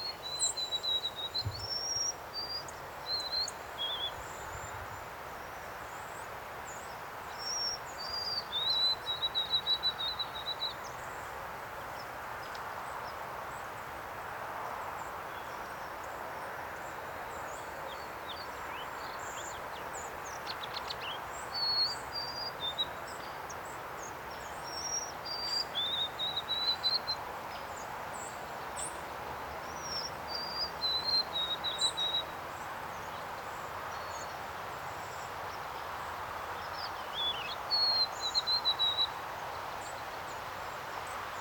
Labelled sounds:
White-throated Sparrow (Zonotrichia albicollis)